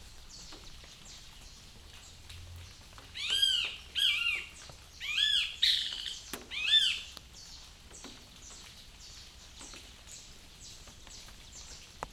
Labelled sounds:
Great Kiskadee (Pitangus sulphuratus)
- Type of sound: song